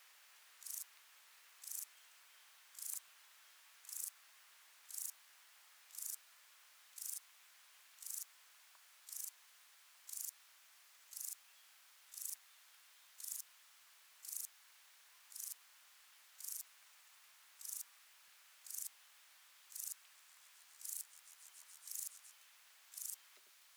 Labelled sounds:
Common Straw Grasshopper (Euchorthippus declivus)
- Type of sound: calling song